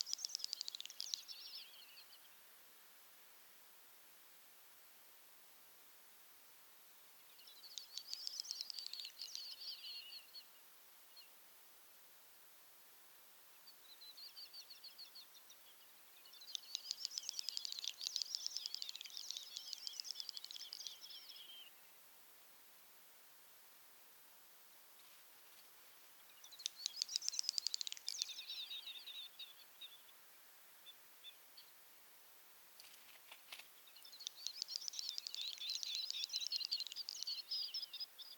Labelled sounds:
Great Snipe (Gallinago media)
- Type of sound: song